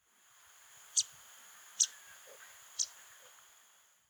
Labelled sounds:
Paddyfield Pipit (Anthus rufulus)
- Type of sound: call
- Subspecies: rufulus
- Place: That Luang (south), Vientiane Prefecture, Laos
- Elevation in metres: 170
- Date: 2021-10-24 17:30